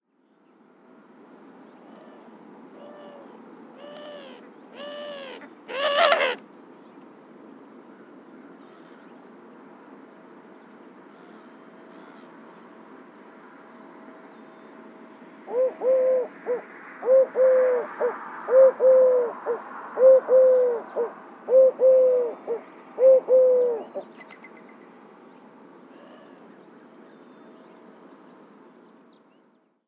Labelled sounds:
Eurasian Collared Dove (Streptopelia decaocto)
- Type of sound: song
- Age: adult
- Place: Templeton, San Luis Obispo County, California, United States
- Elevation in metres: 260
- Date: 2022-07-25 9:26
- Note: EUCD's growl song gets louder as it flies to land on roof. Microphone set up on roof through window ceiling vent, left to record remotely. (Sennheiser ME66 shotgun mic, Marantz PMD 661)